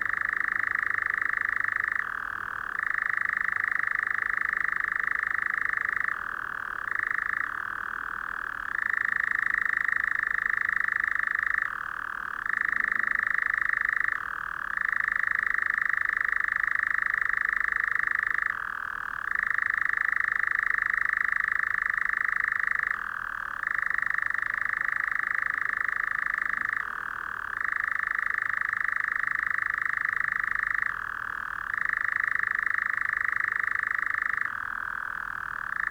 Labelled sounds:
European Nightjar (Caprimulgus europaeus)